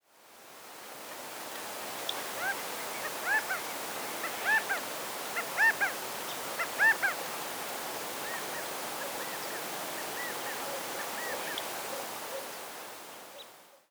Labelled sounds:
California Quail (Callipepla californica)
- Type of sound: song
- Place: Mahuida - Sendero Guayacan, Chile
- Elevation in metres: 1000
- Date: 2024-04-08 09:30
- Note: ZOOM0002 - Codorniz californiana.wav